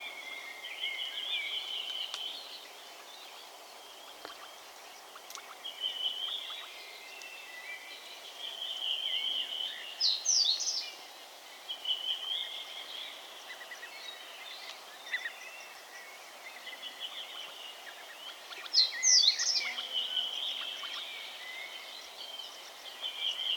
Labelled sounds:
Common Quail (Coturnix coturnix)
- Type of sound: song
- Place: Hössjö, Umeå, Västerbottens län, Sweden
- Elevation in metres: 80
- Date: 2021-06-08 00:05